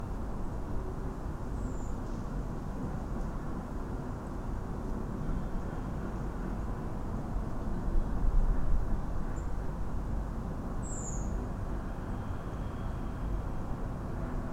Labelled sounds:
Redwing (Turdus iliacus)
- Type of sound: call, nocturnal flight call
- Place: Basel, Basel-Stadt, Basel-Stadt, Switzerland
- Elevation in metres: 280
- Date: 2020-02-25 04:00